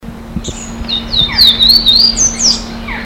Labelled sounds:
Golden-crowned Warbler (Basileuterus culicivorus)
- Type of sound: song
- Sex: male
- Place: Serra do Mar State Park. Cunha, Brazil
- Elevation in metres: 1100
- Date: 2001-10-01 09:00